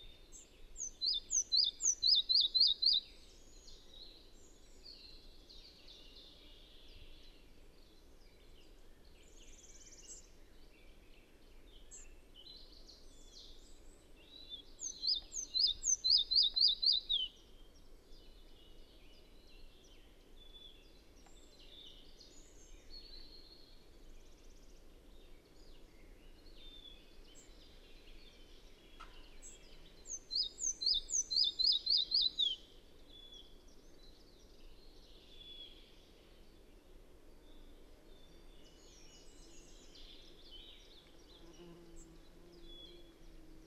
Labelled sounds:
Red-breasted Flycatcher (Ficedula parva)
- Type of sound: song